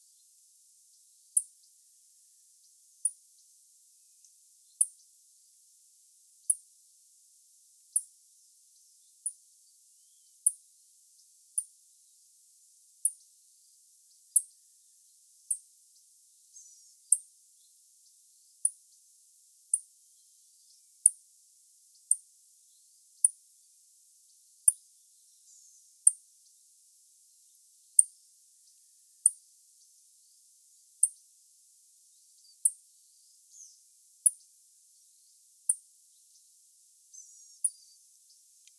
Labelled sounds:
Rusty-crowned Ground Sparrow (Melozone kieneri)
- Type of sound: call
- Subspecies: rubricata
- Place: Tres de Mayo, Emiliano Zapata, Morelos, Mexico
- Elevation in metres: 1500
- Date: 2020-09-20 07:30